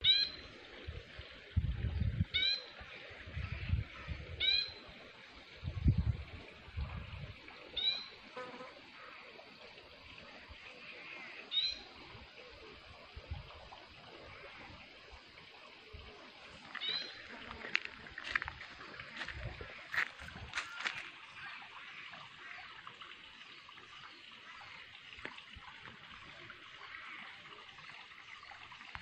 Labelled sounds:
Grey-backed Camaroptera (Camaroptera brevicaudata)
- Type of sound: call
- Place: Mandegee farm, oloitoktok, Kenya
- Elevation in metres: 1500
- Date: 2020-12-24 09:53